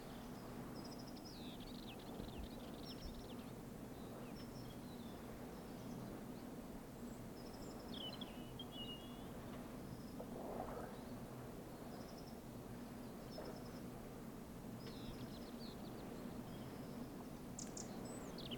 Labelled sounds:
Dartford Warbler (Curruca undata)
- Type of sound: song
- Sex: male
- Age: adult
- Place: Arrondissement de Châteaulin (near Châteaulin), Finistere, Brittany, France
- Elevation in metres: 200
- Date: 2022-02-08 12:26